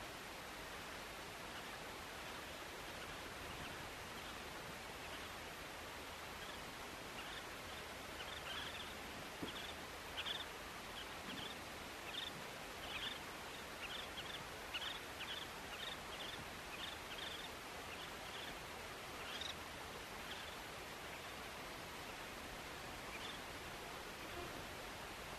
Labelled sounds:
Collared Pratincole (Glareola pratincola)